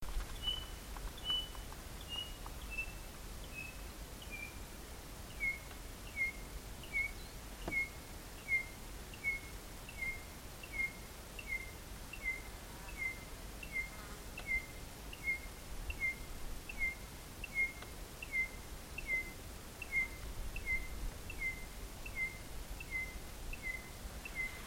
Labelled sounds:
Pririt Batis (Batis pririt)
- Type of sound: call
- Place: Camdeboo Local Municipality (near Graaff-Reinet), Western District, Eastern Cape, South Africa
- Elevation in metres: 800
- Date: 2020-08-14 08:00